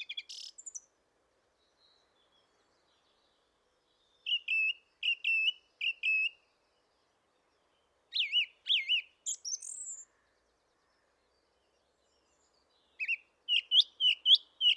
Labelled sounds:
Song Thrush (Turdus philomelos)